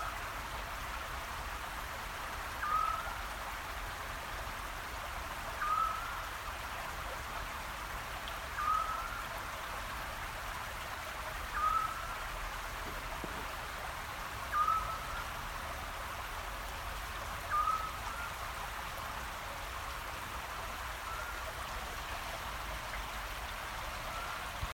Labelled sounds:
Eurasian Scops Owl (Otus scops)
- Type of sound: call